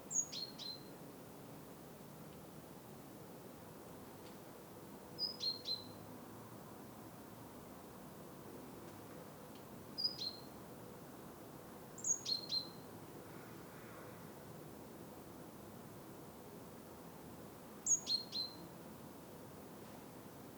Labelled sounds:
Great Tit (Parus major)
- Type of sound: call